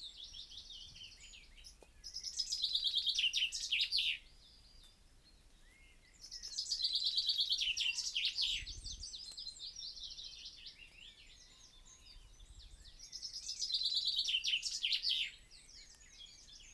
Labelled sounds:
Common Chaffinch (Fringilla coelebs)
- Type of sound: song